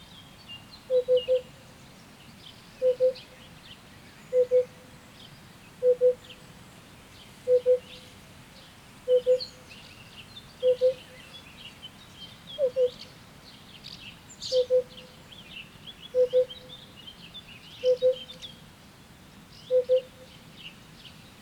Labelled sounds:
Eurasian Hoopoe (Upupa epops)
- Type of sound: song
- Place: Gosen-Neu Zittau, Berlin, Germany
- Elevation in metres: 30
- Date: 2020-06-21 08:25